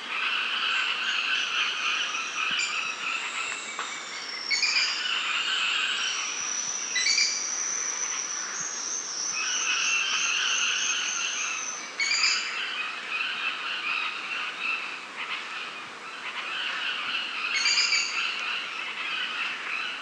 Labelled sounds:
Golden-tailed Parrotlet (Touit surdus)
- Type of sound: flight call